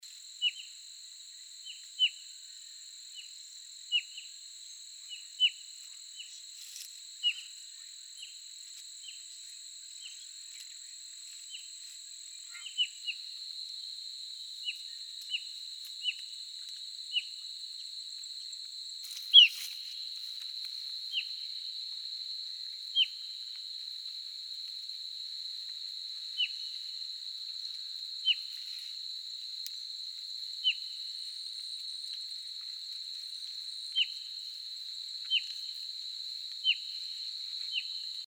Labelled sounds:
Guatemalan Tyrannulet (Zimmerius vilissimus)
- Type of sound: call
- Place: Canada Honda, near El Triunfo, Chiapas, Mexico
- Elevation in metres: 1600
- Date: 2015-03-26 13:08
- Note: two birds calling in isolated tree on open slope; mistletoe; intervals shortened at 0:13 and 0:19 in a big way and some other smaller deletions, so not reliable for intervals; 2nd recording of these birds, the other being XC335091